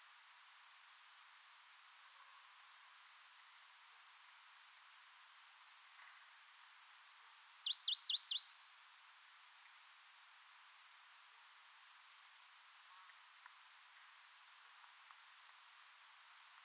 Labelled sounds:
Dusky Warbler (Phylloscopus fuscatus)
- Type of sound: song